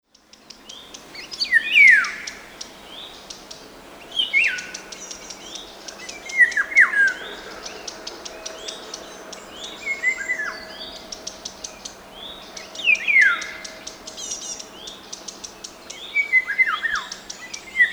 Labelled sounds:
Eurasian Golden Oriole (Oriolus oriolus)
- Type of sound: call, song
- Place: Naturpark Stromberg-Heuchelberg, Baden-Württemberg, Germany
- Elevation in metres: 320
- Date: 2015-06-15
- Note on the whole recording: At least two Orioles. I couldn't figure out what happened in the treetops; maybe some intraspecific quarrels. Edge of forest, morning